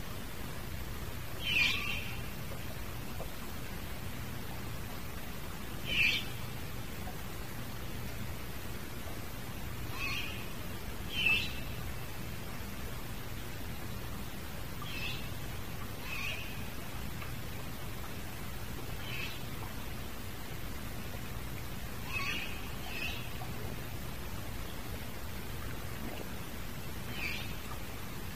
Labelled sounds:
Great Horned Owl (Bubo virginianus)
- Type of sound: call